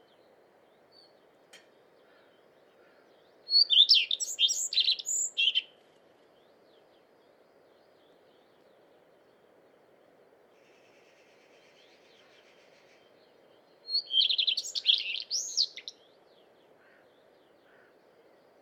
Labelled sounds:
Common Redstart (Phoenicurus phoenicurus)